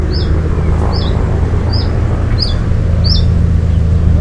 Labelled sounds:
Common Chiffchaff (Phylloscopus collybita)
- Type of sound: call
- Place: St Mary's, Isles of Scilly, England, United Kingdom
- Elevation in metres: 10
- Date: 2017-10-12 09:00